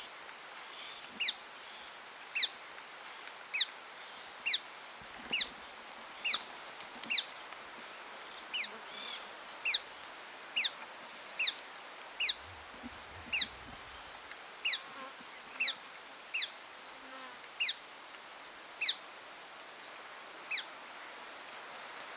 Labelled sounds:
Chaco Earthcreeper (Tarphonomus certhioides)
- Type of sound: call
- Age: adult
- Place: Parque Nacional del Gran Chaco Kaa-Iya (near La Sorpresa), Cordillera, Departamento de Santa Cruz, Bolivia
- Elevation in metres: 420
- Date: 2022-05-25 7:50